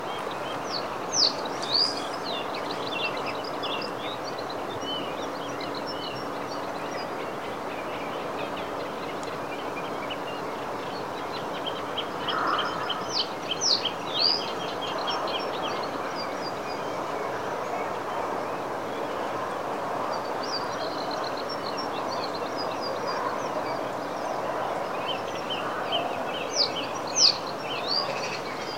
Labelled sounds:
Common Reed Bunting (Emberiza schoeniclus)
- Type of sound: song
- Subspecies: schoeniclus
- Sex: male
- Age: adult
- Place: Great Britain, Norfolk, England, United Kingdom
- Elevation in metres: 0
- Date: 2020-06-15 20:45